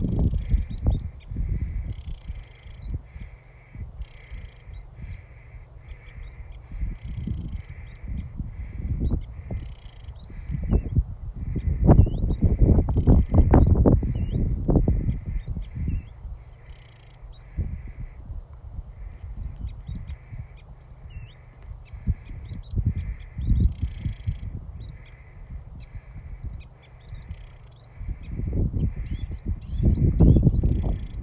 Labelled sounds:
Sedge Warbler (Acrocephalus schoenobaenus)
- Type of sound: song
- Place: Sunddammen, Vardø, Finnmark, Norway
- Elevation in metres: 3
- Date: 2018-06-26 15:00
- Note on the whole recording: Bird heard in a grassfield with small busches. Horses where feeding on the grass. Bird heard about 50 meter from seashore. Sedge Warbler was seen in the same area but don't think thats the same bird. The song is not like the Sedge Warbler I beleave? The identity is revealed as Sedge Warbler